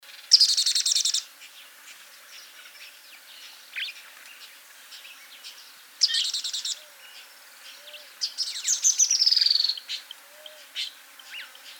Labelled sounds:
Namaqua Warbler (Phragmacia substriata)
- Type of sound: song
- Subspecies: substriata
- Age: adult
- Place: 70km S of Calvinia on Route 355, Hantam Municipality, Namakwa, Northern Cape, South Africa
- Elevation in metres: 400
- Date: 2019-10-23 12:20